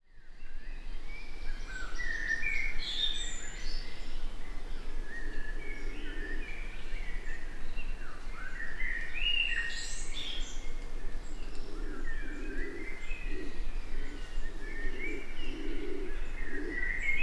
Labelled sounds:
Bolle's Pigeon (Columba bollii)
- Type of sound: call
- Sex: male
- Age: adult
- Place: Cubo la Galga B (near Llano Molino), Santa Cruz de Tenerife, Canarias, Spain
- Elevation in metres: 340
- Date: 2022-04-20 16:00
- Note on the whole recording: Bird perched in a tree. Habitat: laurel forest